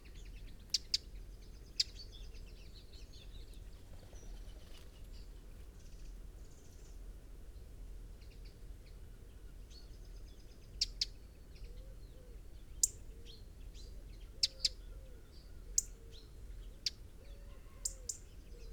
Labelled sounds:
Eurasian Wren (Troglodytes troglodytes)
- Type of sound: call
- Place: Ryedale District (near West Heslerton), North Yorkshire, England, United Kingdom
- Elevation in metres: 170
- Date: 2017-08-16 07:44